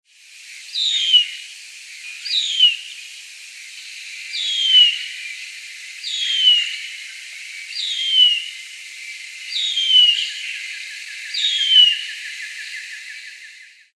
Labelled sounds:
Harpy Eagle (Harpia harpyja)
- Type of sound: song
- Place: Currupira das Araras, Mato Grosso, Brazil
- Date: 1998-10-29
- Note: juvenil From Bird Sounds of Southern South America by Lopez-Lanus (2008)